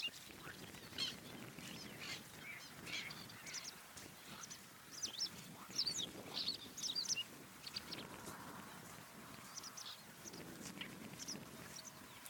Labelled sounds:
White Wagtail (Motacilla alba)